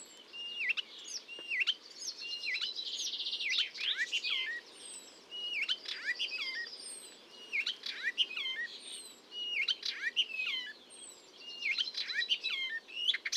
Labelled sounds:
Icterine Warbler (Hippolais icterina)
- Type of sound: song